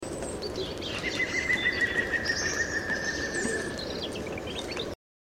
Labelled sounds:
European Green Woodpecker (Picus viridis)
- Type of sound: flight call
- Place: Meyzieu, Rhône, Auvergne-Rhône-Alpes, France
- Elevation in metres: 190
- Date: 2018-02-14 10:00